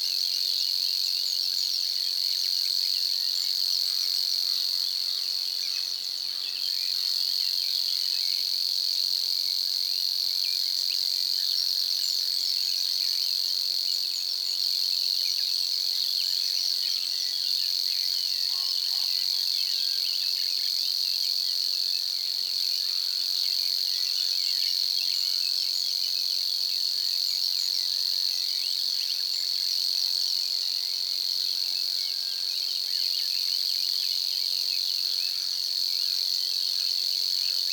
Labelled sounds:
Savi's Warbler (Locustella luscinioides)